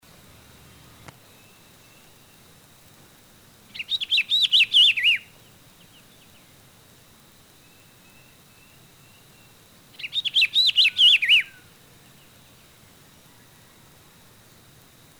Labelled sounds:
Rufous-browed Peppershrike (Cyclarhis gujanensis)
- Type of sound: song
- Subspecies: virenticeps
- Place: Azuay: upper Yunguilla Valley, Ecuador
- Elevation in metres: 1650
- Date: 2012-03-12